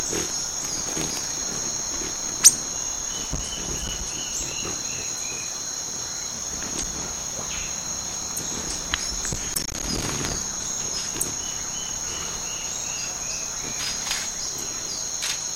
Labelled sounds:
Gould's Jewelfront (Heliodoxa aurescens)
- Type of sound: call
- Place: Cordillera Escalera, Koepcke's Hermit feeding station, San Martin, Peru
- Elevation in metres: 750
- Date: 2014-05-20 10:30